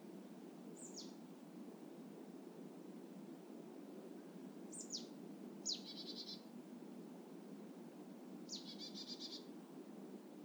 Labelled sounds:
Marsh Tit (Poecile palustris)
- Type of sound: call
- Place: Bobingen / Schwettinger -in Bayern, Germany
- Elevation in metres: 516
- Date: 2018-11-20